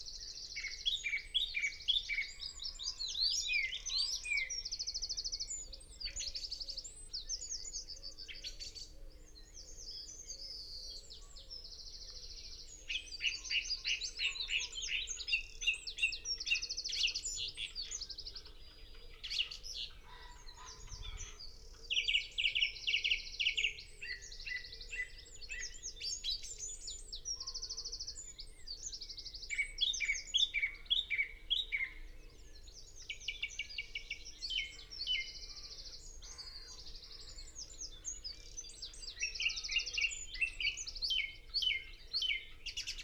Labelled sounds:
Song Thrush (Turdus philomelos)
- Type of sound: song